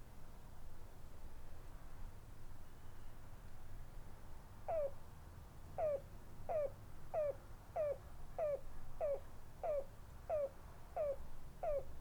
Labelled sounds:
Yellow-billed Cuckoo (Coccyzus americanus)
- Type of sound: call